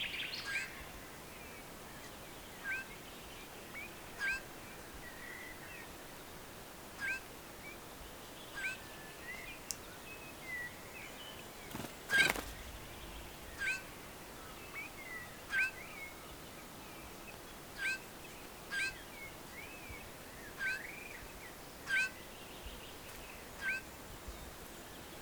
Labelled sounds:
Azores Bullfinch (Pyrrhula murina)